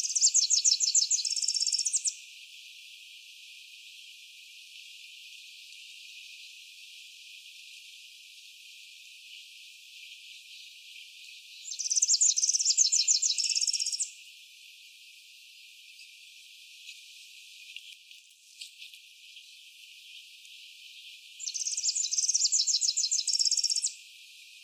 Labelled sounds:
Tropical Parula (Setophaga pitiayumi)
- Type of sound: song